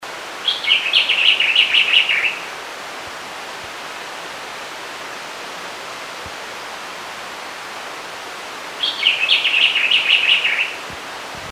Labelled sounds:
Slaty Robin (Peneothello cyanus)
- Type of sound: song
- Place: Max's Trail, near Kumul Lodge, Enga Province, Papua New Guinea
- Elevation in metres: 2700
- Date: 2008-09-16